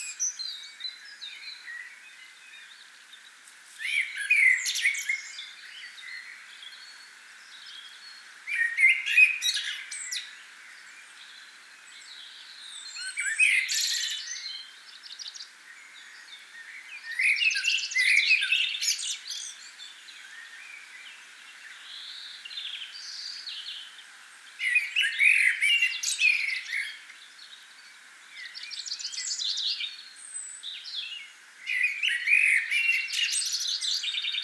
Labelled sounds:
Common Blackbird (Turdus merula)
- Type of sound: song